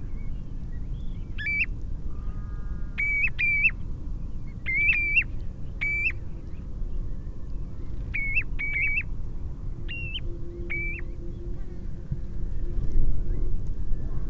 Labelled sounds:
Common Ringed Plover (Charadrius hiaticula)
- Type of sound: flight call